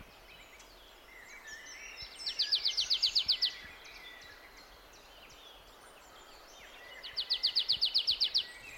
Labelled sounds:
Marsh Tit (Poecile palustris)
- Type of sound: song
- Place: Gmina Mirsk (near Mirsk), lwówecki, Dolnośląskie, Poland
- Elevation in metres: 360
- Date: 2020-04-20 08:00
- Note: habitat: deciduous forest